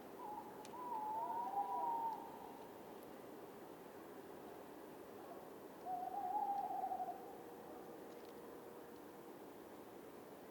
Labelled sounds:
Tawny Owl (Strix aluco)